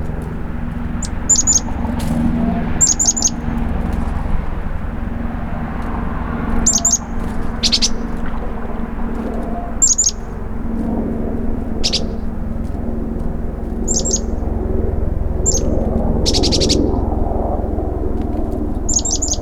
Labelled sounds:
Black-capped Chickadee (Poecile atricapillus)